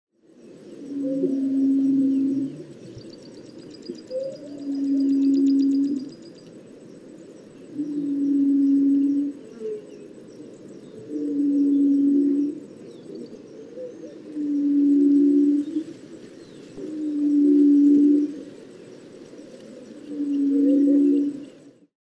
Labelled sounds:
Common Buttonquail (Turnix sylvaticus)